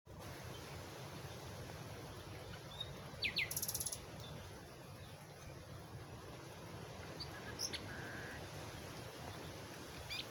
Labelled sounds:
Common Nightingale (Luscinia megarhynchos)
- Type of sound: song
- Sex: male
- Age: adult
- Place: Saint-Prest, Eure-et-Loir, Centre-Val de Loire, France
- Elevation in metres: 150
- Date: 2021-04-25 17:10
- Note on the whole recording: Lors d'une après midi dans les champs, j'ai enregistré de nombreux Rossignol philomèle et par chance j'ai pu apercevoir cet individu en me posant dans un un passage d'animaux et en patientant sans bouger. Le rossignol est un oiseau très farouche vivant dans les buissons épais et donc très difficile à apercevoir. Le rossignol est un oiseau qui chante à plein poumons (au sens propre). Il vise complétement ses poumons pour faire vibrer son syrinx (organe vocal qui fonctionne comme des cordes vocales) et donc fait des pose de quelques secondes entre chaque strophe pour reprendre son souffle